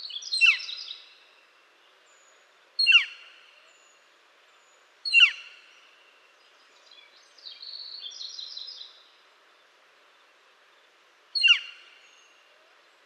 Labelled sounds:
Northern Flicker (Colaptes auratus)